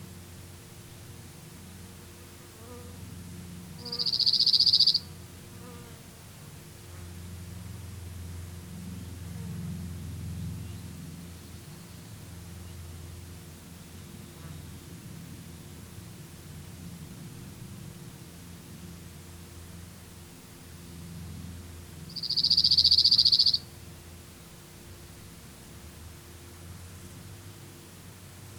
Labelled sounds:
Cirl Bunting (Emberiza cirlus)